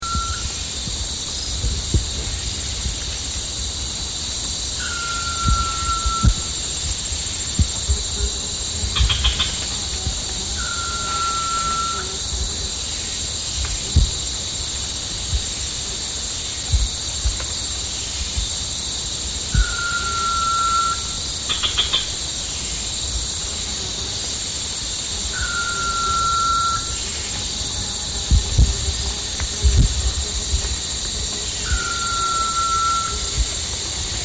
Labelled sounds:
Black-crowned Pitta (Erythropitta ussheri)
- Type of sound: song
- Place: Borneo Rainforest Lodge, Danum Valley, Sabah, Borneo, Malaysia
- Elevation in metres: 150
- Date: 1996-12-24 09:30